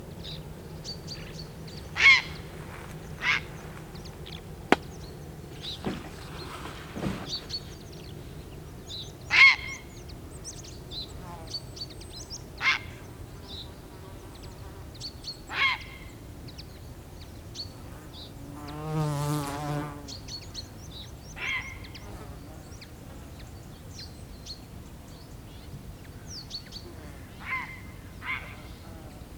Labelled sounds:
Grey Heron (Ardea cinerea)
- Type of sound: flight call
- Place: Gedser, Kroghage, Denmark
- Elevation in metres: 0
- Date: 2011-10-01 10:16